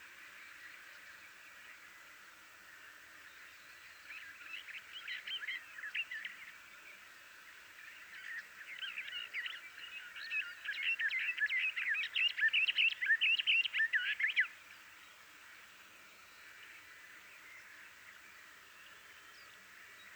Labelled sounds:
Bendire's Thrasher (Toxostoma bendirei)
- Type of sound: song